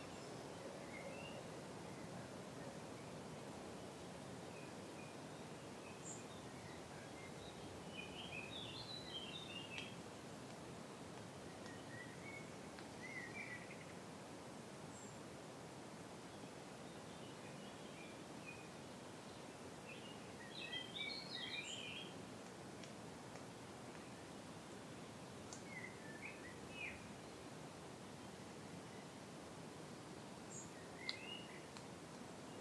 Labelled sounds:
Common Chaffinch (Fringilla coelebs)
- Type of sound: call